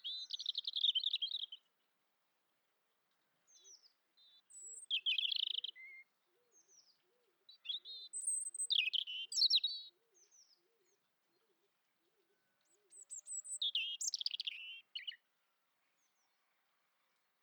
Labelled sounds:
European Robin (Erithacus rubecula)
- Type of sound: song